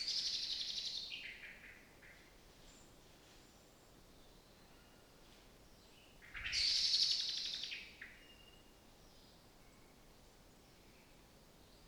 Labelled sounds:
Black Woodpecker (Dryocopus martius)